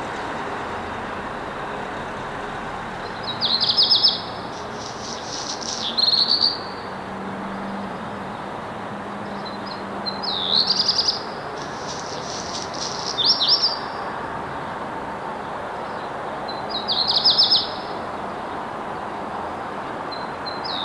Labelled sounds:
Black Redstart (Phoenicurus ochruros)
- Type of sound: song